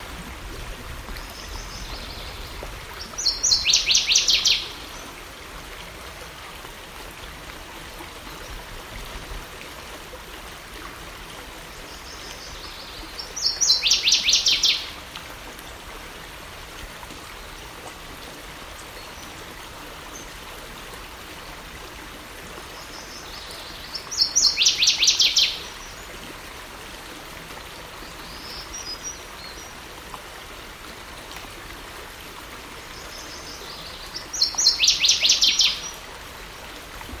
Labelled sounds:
Northern Waterthrush (Parkesia noveboracensis)
- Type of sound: song
- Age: adult
- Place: Sisters, Deschutes County, Oregon, United States
- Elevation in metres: 1300
- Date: 2020-06-05 08:57
- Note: Recorded with Voice Record Pro on iPhone7, normalized to -3dB and converted to mp3. Beginning and end trimmed to remove noises by the recordist but otherwise no modifications. Bird was singing from mid-level canopy amongst trees in a riparian area